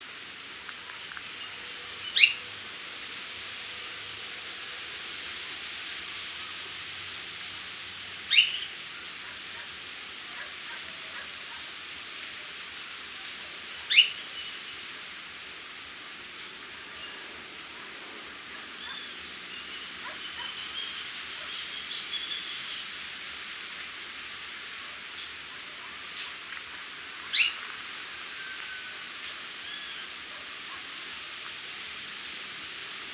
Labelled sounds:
Stripe-necked Tody-Tyrant (Hemitriccus striaticollis)
- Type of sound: call
- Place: Fortaleza, Fortaleza, Ceará, Brazil
- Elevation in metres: 20
- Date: 2012-01-24 08:15